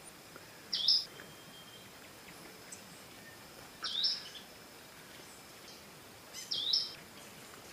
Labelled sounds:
Forest Elaenia (Myiopagis gaimardii)
- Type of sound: call
- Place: Parque Estadual da Serra Dourada, Mossâmedes, Goiás, Brazil
- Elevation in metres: 950
- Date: 2023-12-23 7:44